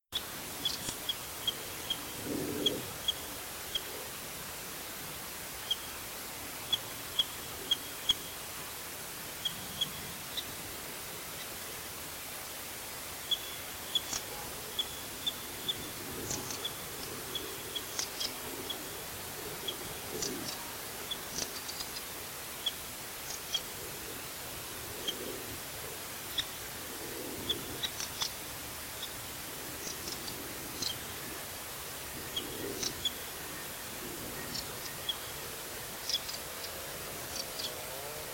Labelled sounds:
Water Rail (Rallus aquaticus)
- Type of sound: song
- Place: Westbroek, De Bilt, Utrecht, Netherlands
- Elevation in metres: 0
- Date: 2011-11-05 12:00